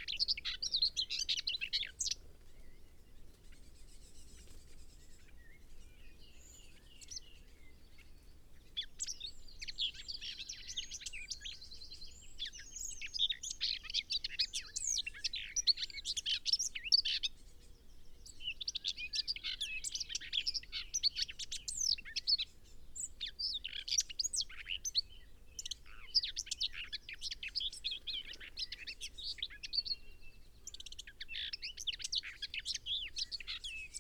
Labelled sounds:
Common Whitethroat (Curruca communis)
- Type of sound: song